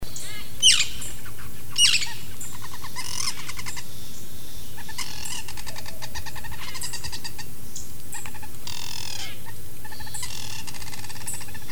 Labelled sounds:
Boat-billed Flycatcher (Megarynchus pitangua)
- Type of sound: call
- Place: Cañon del Sumidero, Chiapas, Mexico
- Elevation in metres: 1300
- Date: 2000-03-13 08:00
- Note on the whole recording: Various calls in pair interaction